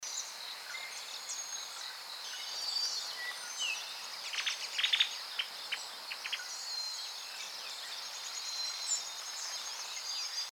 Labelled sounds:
Island Thrush (Turdus poliocephalus)
- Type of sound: alarm call
- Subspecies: kelleri
- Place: New Bataan, Compostela Valley, Davao Region, Philippines
- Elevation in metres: 1100
- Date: 2020-02-15 06:08